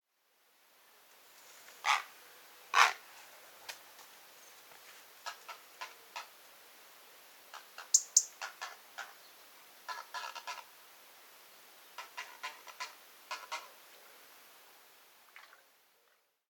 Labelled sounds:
Grey Heron (Ardea cinerea)
- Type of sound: flight call
- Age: adult
- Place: Valle del Guadiato (near Villaviciosa de Córdoba), Córdoba, Andalucía, Spain
- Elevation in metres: 320
- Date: 2023-11-21
- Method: in the hand